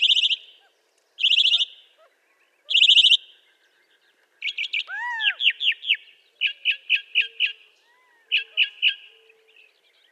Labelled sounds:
Northern Mockingbird (Mimus polyglottos)
- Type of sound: song